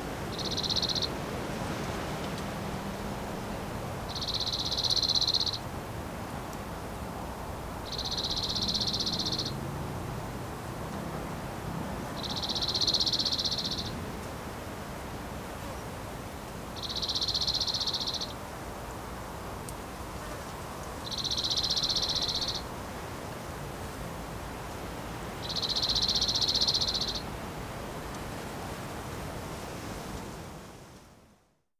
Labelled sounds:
Cirl Bunting (Emberiza cirlus)